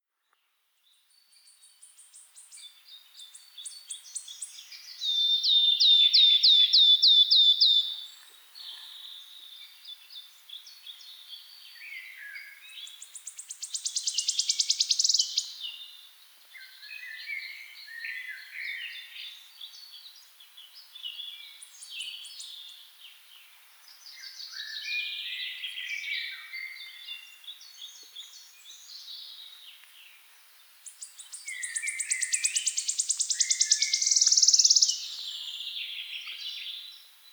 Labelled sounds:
Wood Warbler (Phylloscopus sibilatrix)
- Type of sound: call, song
- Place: Vierhouterbosch, Netherlands
- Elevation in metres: 70
- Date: 2020-05-05 07:06